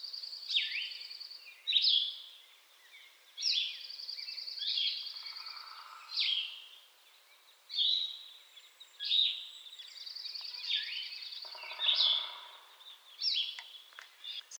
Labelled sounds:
Cassin's Vireo (Vireo cassinii)
- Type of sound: song